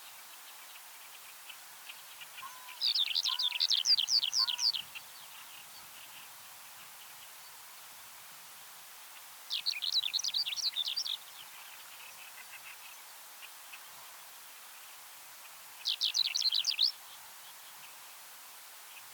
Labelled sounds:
Asian Short-toed Lark (Alaudala cheleensis)